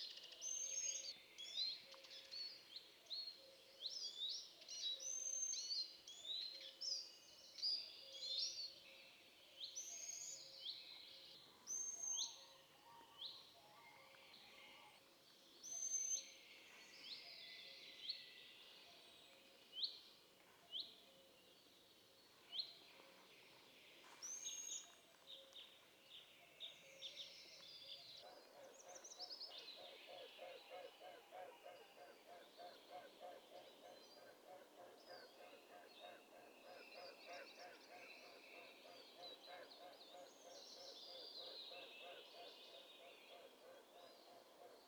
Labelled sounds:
Eurasian Pygmy Owl (Glaucidium passerinum)